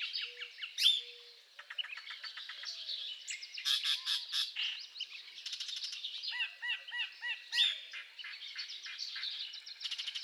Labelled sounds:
Yellow-breasted Chat (Icteria virens)
- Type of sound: dawn song